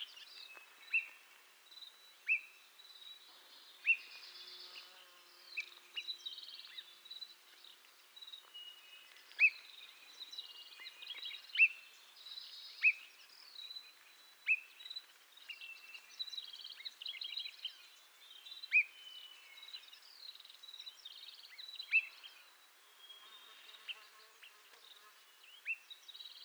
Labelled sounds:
Greater Pewee (Contopus pertinax)
- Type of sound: call